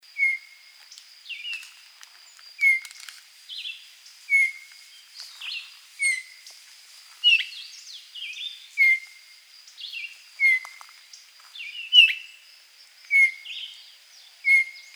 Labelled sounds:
Baltimore Oriole (Icterus galbula)
- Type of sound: call
- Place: Wildcat Mountain WMA, Morris Co, NJ, United States
- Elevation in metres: 280
- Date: 2012-05-12 09:55
- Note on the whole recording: Response to playback from adult male (different bird from XC101636) with silent female nearby, perched 10-12m up in red oak at edge of a glade in woodland